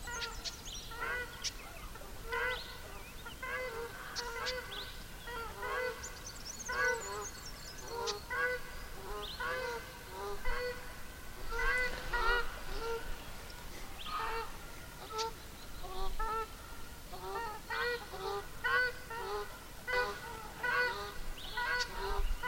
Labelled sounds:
Pearl-breasted Swallow (Hirundo dimidiata)
- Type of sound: call
- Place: Graaff-Reinet, Western District, Eastern Cape, South Africa
- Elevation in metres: 850
- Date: 2014-11-02 09:30